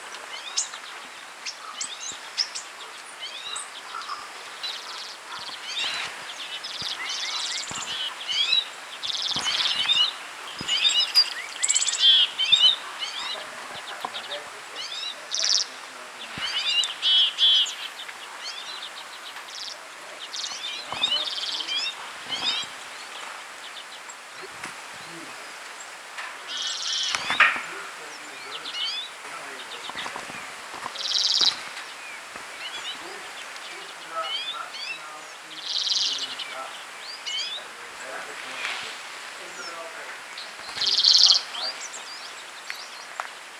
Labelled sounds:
Lesser Redpoll (Acanthis cabaret)
- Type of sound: alarm call, call, flight call, song
- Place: Obersaxen, Bezirk Surselva, Graubünden, Switzerland
- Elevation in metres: 1600
- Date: 2015-03-14 17:04